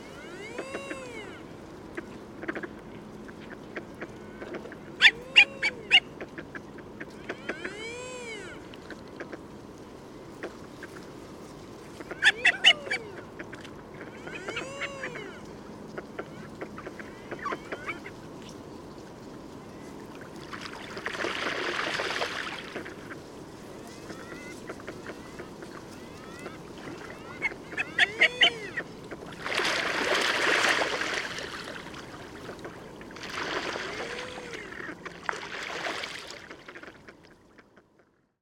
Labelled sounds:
Common Pochard (Aythya ferina)